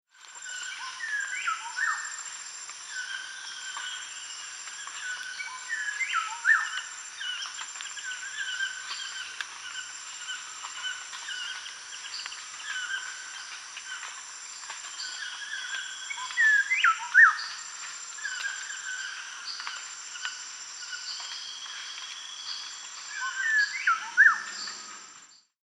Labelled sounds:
Black-bellied Wren (Pheugopedius fasciatoventris)
- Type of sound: song
- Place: Esquinas lodge, Piedras Blancas NP, Puntarenas, Costa Rica
- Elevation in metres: 100
- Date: 2010-03-21 06:30